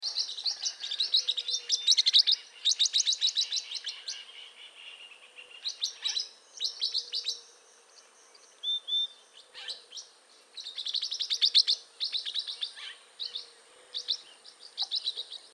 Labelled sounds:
Cobalt-rumped Parrotlet (Forpus xanthopterygius)
- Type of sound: call
- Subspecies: flavescens
- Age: adult
- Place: RN Chuchini, Beni Department, Bolivia
- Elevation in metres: 150
- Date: 2021-11-08 09:02
- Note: in flight, perching briefly, and taking off